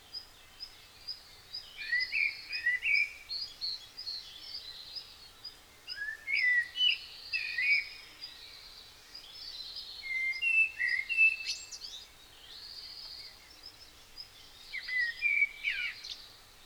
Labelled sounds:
Common Blackbird (Turdus merula)